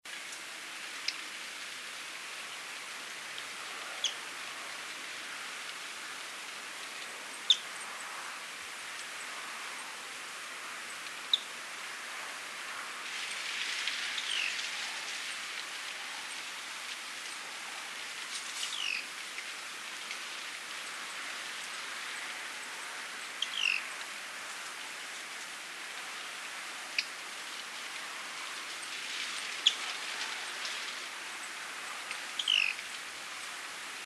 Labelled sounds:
Pearly-vented Tody-Tyrant (Hemitriccus margaritaceiventer)
- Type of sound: call
- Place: Restinga do Cavalo Ruço, Marechal Deodoro, Alagoas, Brazil
- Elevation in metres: 10
- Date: 2017-09-01 15:30